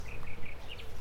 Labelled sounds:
Common Nightingale (Luscinia megarhynchos)
- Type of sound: song
- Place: Baix Camp (near Cambrils), Tarragona, Catalunya, Spain
- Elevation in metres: 0
- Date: 2020-06-07 09:00